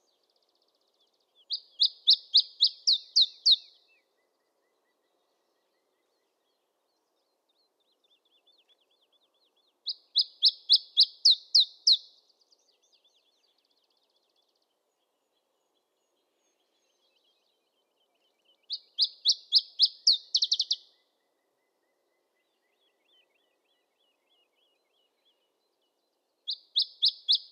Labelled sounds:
Iberian Chiffchaff (Phylloscopus ibericus)
- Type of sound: song